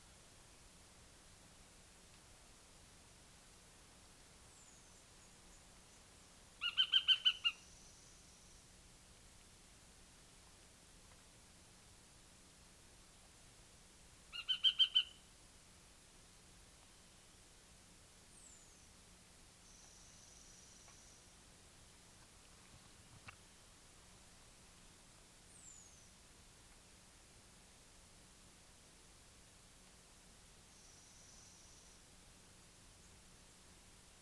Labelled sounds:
Narino Tapaculo (Scytalopus vicinior)
- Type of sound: call